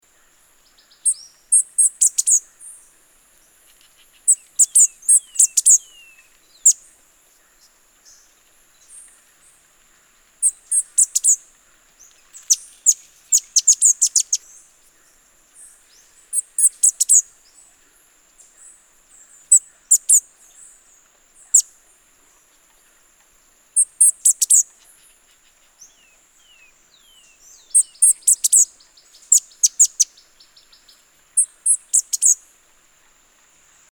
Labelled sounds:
Yellow-green Tanager (Bangsia flavovirens)
- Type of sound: call, song
- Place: La Union Road, 6.5 km NW of Alto Tambo, Esmeraldas, Ecuador
- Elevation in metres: 680
- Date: 2011-07-31 15:00
- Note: response to playback; song from a single bird that flew away from the other two with which it was flocking and gave these vocalizations at close range